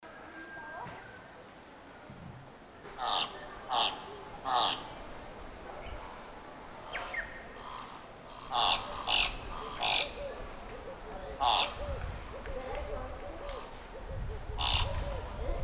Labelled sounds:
Thick-billed Raven (Corvus crassirostris)
- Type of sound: song
- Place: Arsi, Oromia, Ethiopia
- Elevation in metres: 1800
- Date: 2015-01-21 12:24
- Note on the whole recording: Probably second-year bird, fairly tame, sitting on a stone and happily singing away